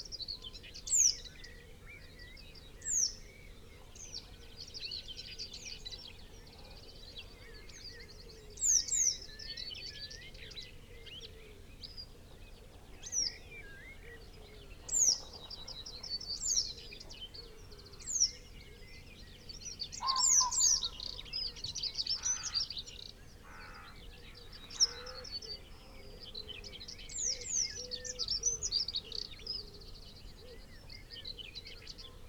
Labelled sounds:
Western Yellow Wagtail (Motacilla flava)